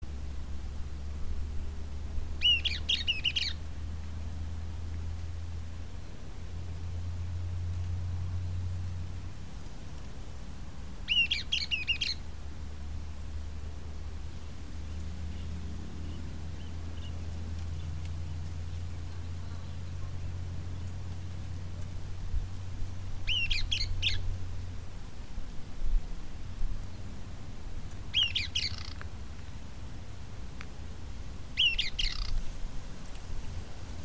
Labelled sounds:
Lesser Wagtail-Tyrant (Stigmatura napensis)
- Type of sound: song
- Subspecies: bahiae
- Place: Macau, Rio Grande do Norte, Brazil
- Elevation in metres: 20
- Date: 2020-05-30 09:55